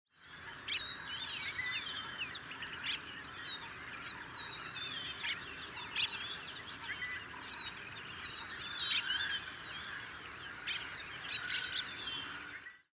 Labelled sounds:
Scaly-feathered Weaver (Sporopipes squamifrons)
- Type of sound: call
- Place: Polokwane Game Reserve, Polokwane, Limpopo, South Africa
- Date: 2013-02-04 07:00